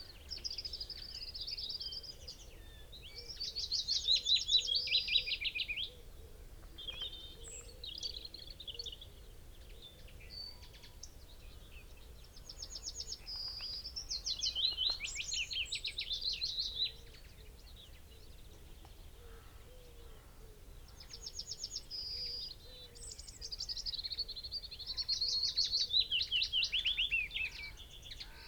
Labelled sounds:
Willow Warbler (Phylloscopus trochilus)
- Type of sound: song